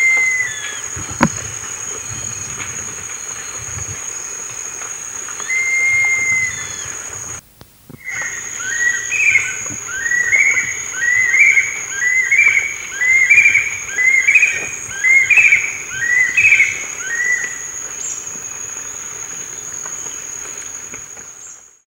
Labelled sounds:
Plumbeous Hawk (Cryptoleucopteryx plumbea)
- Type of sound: song